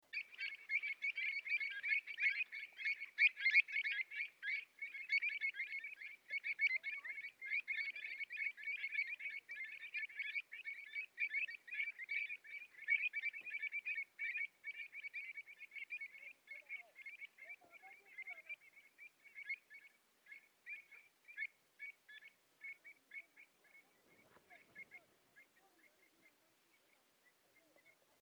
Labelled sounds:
Pied Avocet (Recurvirostra avosetta)
- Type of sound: alarm call, call, flight call
- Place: Hengsha Island, Shanghai, Chongming, China
- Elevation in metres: 0
- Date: 2019-05-07 12:09